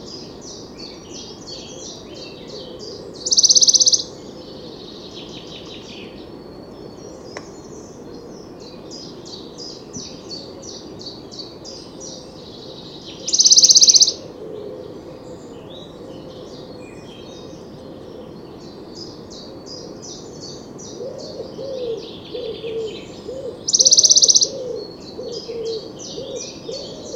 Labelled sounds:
Western Bonelli's Warbler (Phylloscopus bonelli)
- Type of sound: song